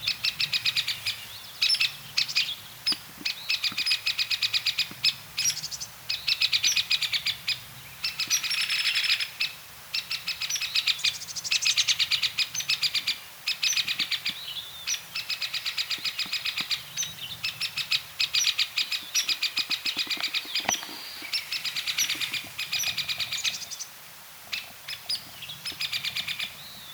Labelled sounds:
Hairy Woodpecker (Leuconotopicus villosus)
- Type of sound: call